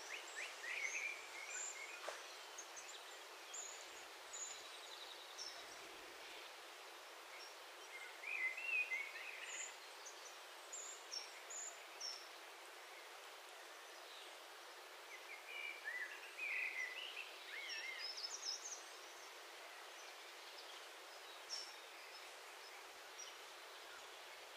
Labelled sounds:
Short-toed Treecreeper (Certhia brachydactyla)